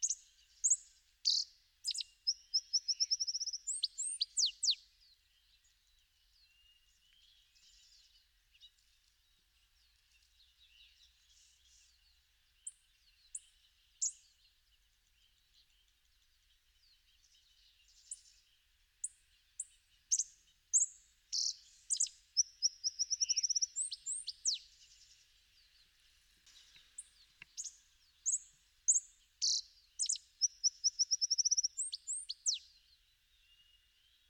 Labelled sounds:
Botteri's Sparrow (Peucaea botterii)
- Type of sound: song